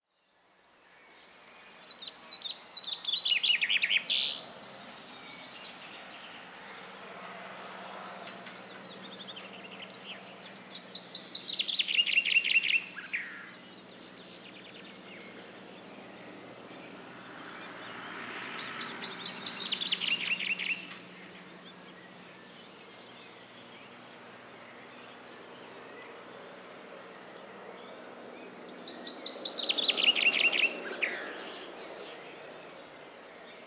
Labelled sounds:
Common Chaffinch (Fringilla coelebs)
- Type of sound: song
- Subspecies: moreletti
- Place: Azores, Portugal
- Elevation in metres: 500
- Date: 2015-07-04 15:00